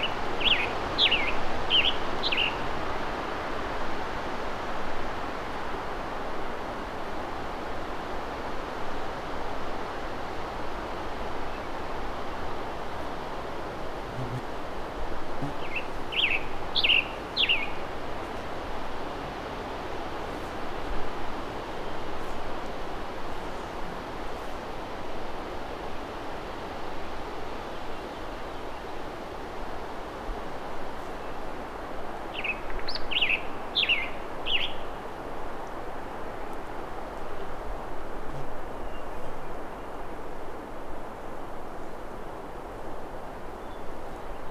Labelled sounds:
Western Tanager (Piranga ludoviciana)
- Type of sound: song